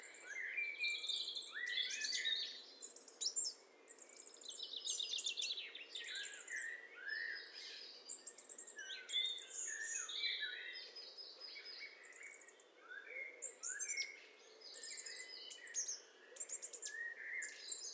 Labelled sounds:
Goldcrest (Regulus regulus)
- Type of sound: song
- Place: Carnakill Point, Westmeath, County Westmeath, Ireland
- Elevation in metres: 50
- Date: 2022-05-28 20:00